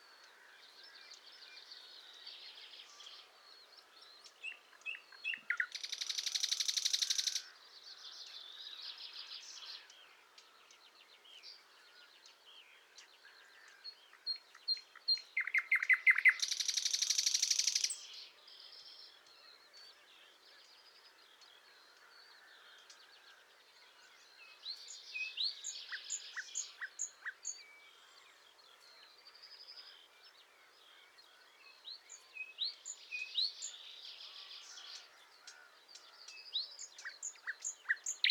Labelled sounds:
Thrush Nightingale (Luscinia luscinia)